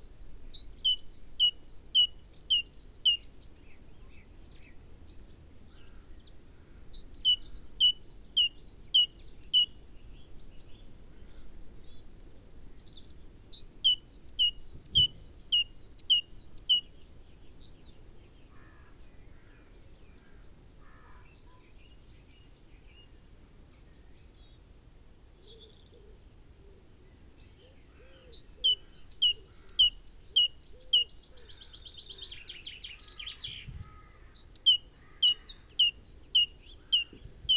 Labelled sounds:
Great Tit (Parus major)
- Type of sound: song